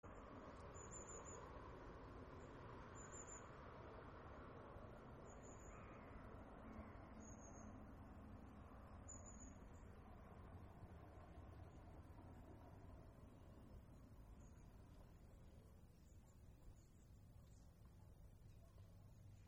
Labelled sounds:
Long-tailed Tit (Aegithalos caudatus)
- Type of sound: call
- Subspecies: caudatus
- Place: Massarosa (near Massaciuccoli), Provincia di Lucca, Toscana, Italy
- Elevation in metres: 0
- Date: 2016-12-31 16:00
- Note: A group of birds was calling from a tree near Massaciuccoli lake